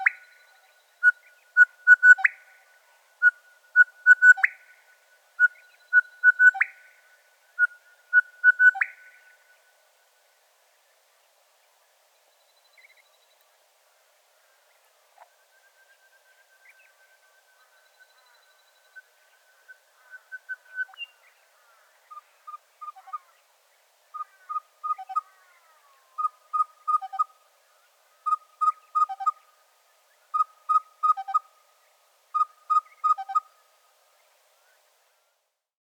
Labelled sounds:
Crested Bellbird (Oreoica gutturalis)
- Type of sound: song